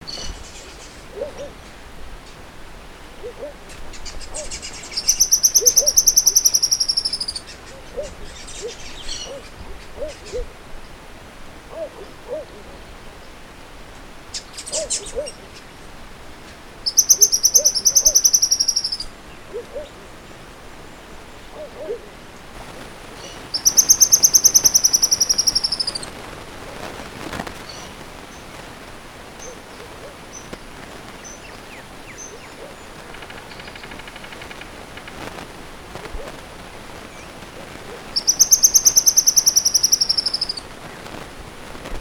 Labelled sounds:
Varzea Piculet (Picumnus varzeae)
- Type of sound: song
- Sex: male
- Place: Itapiranga, Amazonas, Brazil
- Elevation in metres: 10
- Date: 2016-07-02 08:30